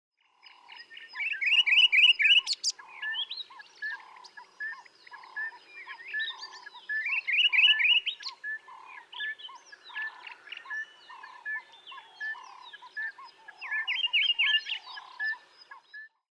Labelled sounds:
Olive Thrush (Turdus olivaceus)
- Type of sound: song
- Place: South of Swellendam, Western Cape, South Africa
- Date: 2017-09-27 08:00